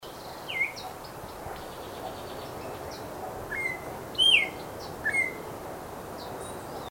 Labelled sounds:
Venezuelan Troupial (Icterus icterus)
- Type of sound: song
- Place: Humedal de Cordoba, Bogota, Cundinamarca, Colombia
- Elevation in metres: 2600
- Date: 2007-08-10 10:15